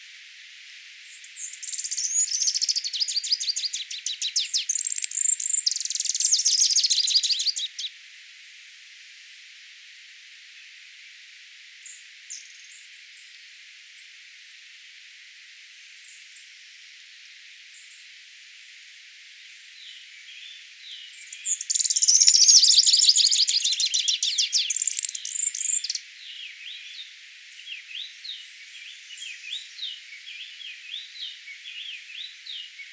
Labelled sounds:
Yellow-headed Brushfinch (Atlapetes flaviceps)
- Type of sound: song
- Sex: female, male
- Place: Cajamarca, Tolima, Colombia
- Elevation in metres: 3400
- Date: 2013-03-21 11:30
- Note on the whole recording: Ref: OHM 320. Two individuals singing in Chusquea in forest edge at 2600m